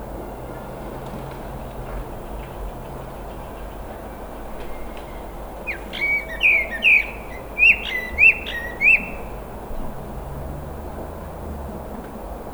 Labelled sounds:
Common Blackbird (Turdus merula)
- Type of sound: song